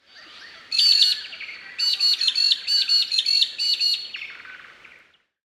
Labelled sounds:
Magpie-lark (Grallina cyanoleuca)
- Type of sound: song
- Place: Chiltern Box-Ironbark National Park (near Chiltern), Victoria, Australia
- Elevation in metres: 240
- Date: 2013-09-22 08:30